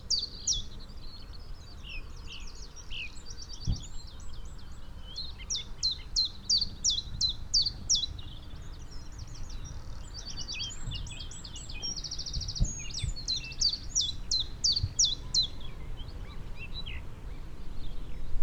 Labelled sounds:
Common Chiffchaff (Phylloscopus collybita)
- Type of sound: song